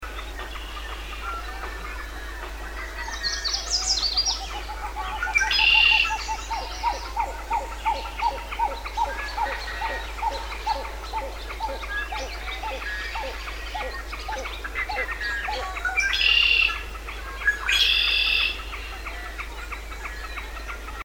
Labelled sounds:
Pied-billed Grebe (Podilymbus podiceps)
- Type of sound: song
- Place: 3 km south of Fishing Lake, SK, Canada
- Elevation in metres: 3
- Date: 2013-06-11 21:36
- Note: Recorded on a Marantz PMD661 recorder using a Sennheiser me62 microphone